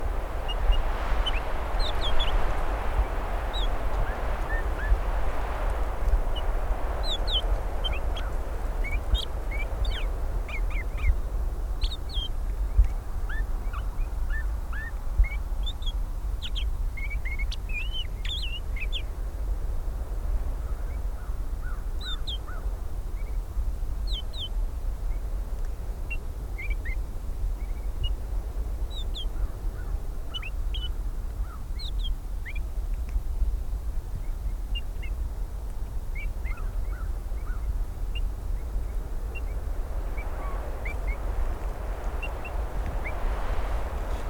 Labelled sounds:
Pine Grosbeak (Pinicola enucleator)
- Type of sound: Subsong
- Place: Michigan, Lapeer SGA, United States
- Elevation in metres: 250
- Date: 2008-03-17
- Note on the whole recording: Wind in pines. Recorded from <2m distance